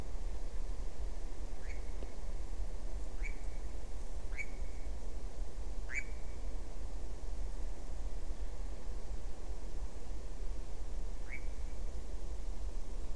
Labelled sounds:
European Nightjar (Caprimulgus europaeus)
- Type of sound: flight call
- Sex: male
- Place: Bishops Wood, near Chipnall, Shropshire/Staffordshire, England, United Kingdom
- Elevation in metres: 140
- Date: 2020-05-28 00:00